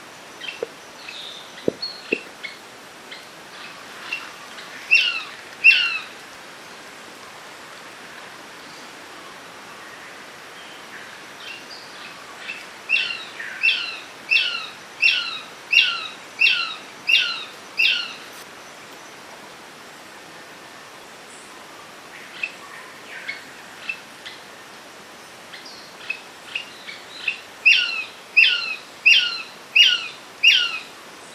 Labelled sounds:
Ochre-bellied Flycatcher (Mionectes oleagineus)
- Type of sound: song
- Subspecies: oleagineus
- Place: ESEC de Murici, Murici-AL, Alagoas, Brazil
- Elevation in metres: 600
- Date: 2022-01-11 10:43